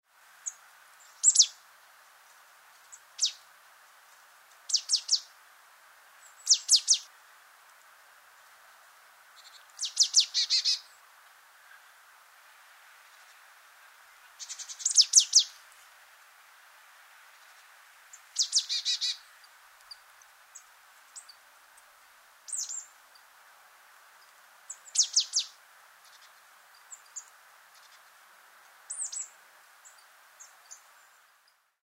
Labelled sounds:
Marsh Tit (Poecile palustris)
- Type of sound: call
- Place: Vogelbos Z, Meijendel, Wassenaar, ZH, Netherlands
- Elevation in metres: 5
- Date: 2012-02-17 11:25
- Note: Part 1 of 2. Various calls by a single foraging bird. Also see XC94901. [52.127, 4.330]